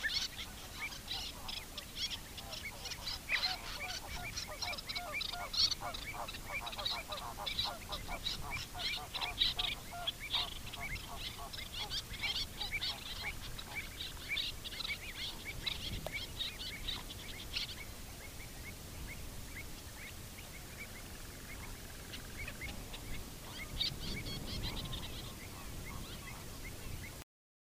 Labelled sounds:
Little Tern (Sternula albifrons)